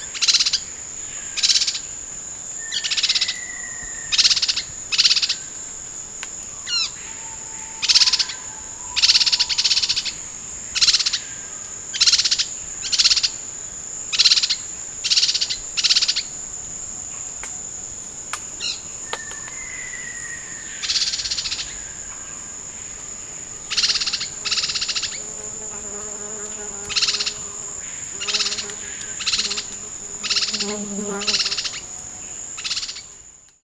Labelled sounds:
White-flanked Antwren (Myrmotherula axillaris)
- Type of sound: alarm call